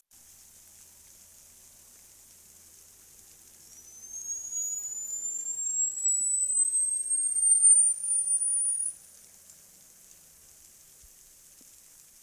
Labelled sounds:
Barred Fruiteater (Pipreola arcuata)
- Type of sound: song
- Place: Carpish Tunnel, Huánuco, Peru
- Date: 2008-07-30 12:30
- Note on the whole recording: ID certainty 100%. (Archiv. tape 534 side A track 8 seq. A)